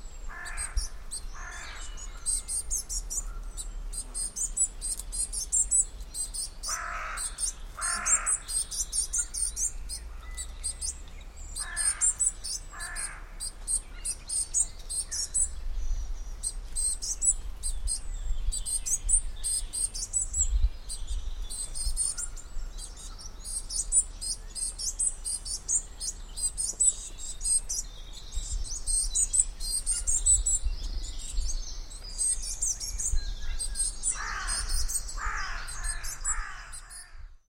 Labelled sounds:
Coal Tit (Periparus ater)
- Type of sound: begging call